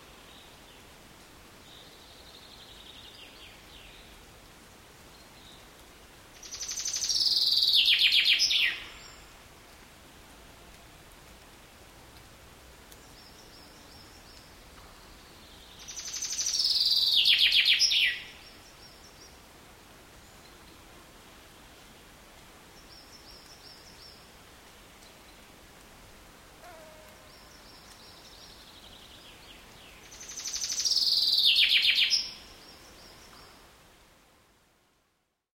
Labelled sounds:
Common Chaffinch (Fringilla coelebs)
- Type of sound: song